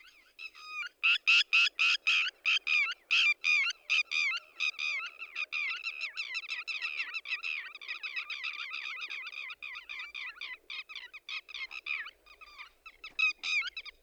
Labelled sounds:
Red-wattled Lapwing (Vanellus indicus)
- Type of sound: call